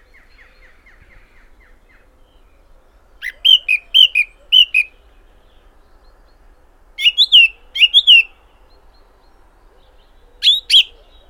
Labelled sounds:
Song Thrush (Turdus philomelos)
- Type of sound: song